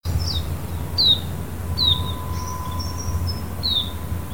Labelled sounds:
Cape White-eye (Zosterops virens)
- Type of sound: call
- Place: Kastanjeberg, Stellenbosch, Cape Winelands, Western Cape, South Africa
- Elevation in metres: 260
- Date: 2016-01-12 08:00